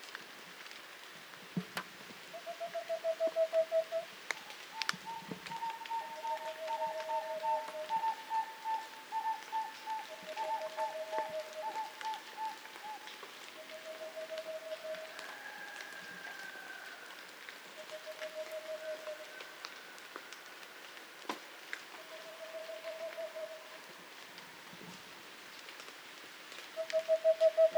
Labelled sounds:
Whiskered Screech Owl (Megascops trichopsis)